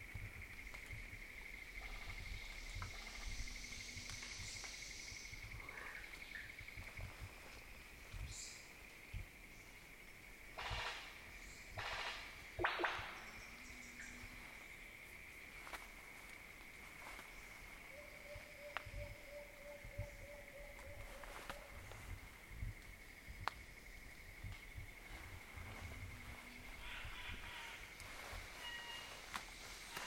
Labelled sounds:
Brown Sicklebill (Epimachus meyeri)
- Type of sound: call